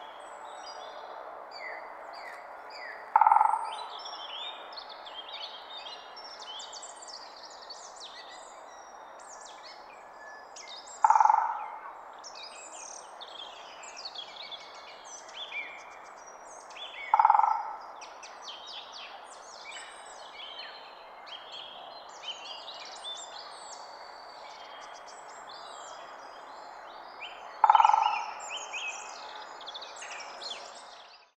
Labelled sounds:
Great Spotted Woodpecker (Dendrocopos major)
- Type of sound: drumming